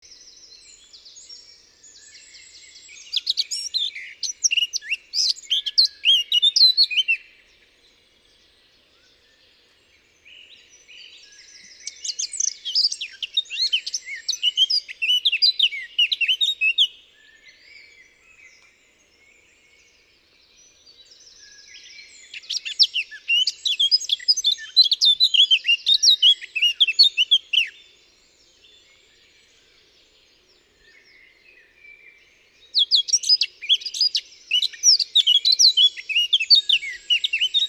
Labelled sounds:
Eurasian Blackcap (Sylvia atricapilla)
- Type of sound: song
- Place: Faucogney-et-la-Mer, Haute-Saône, Franche-Comté, France
- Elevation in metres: 500
- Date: 2013-05-16 06:00